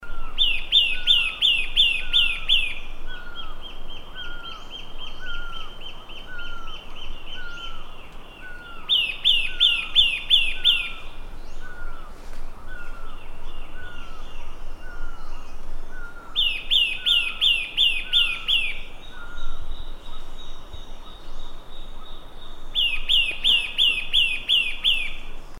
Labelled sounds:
Himalayan Cutia (Cutia nipalensis)
- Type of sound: song
- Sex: male
- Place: Eaglenest Wildlife Sanctuary, Arunachal Pradesh, India
- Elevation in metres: 1300
- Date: 2011-04-21 13:45